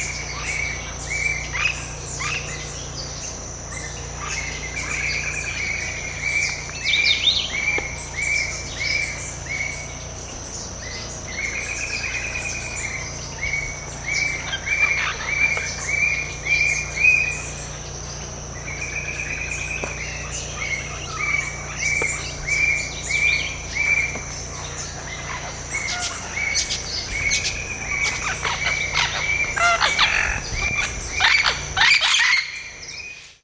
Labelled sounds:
Bright-rumped Attila (Attila spadiceus)
- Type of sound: song